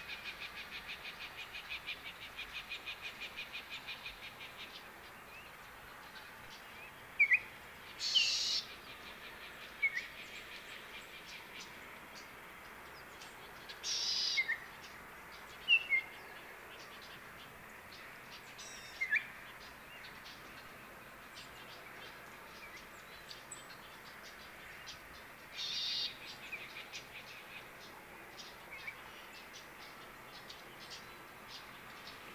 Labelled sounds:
Altamira Oriole (Icterus gularis)
- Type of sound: call